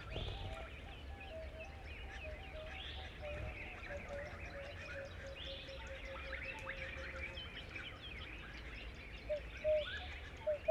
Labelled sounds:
Emerald-spotted Wood Dove (Turtur chalcospilos)
- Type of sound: song